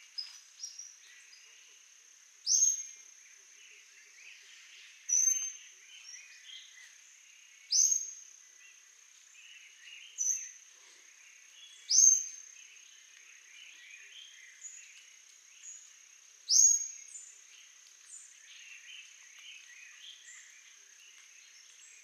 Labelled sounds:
Yellowish Flycatcher (Empidonax flavescens)
- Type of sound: call